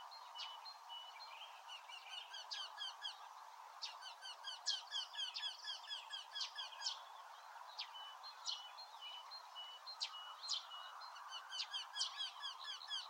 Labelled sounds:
Eurasian Wryneck (Jynx torquilla)
- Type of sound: song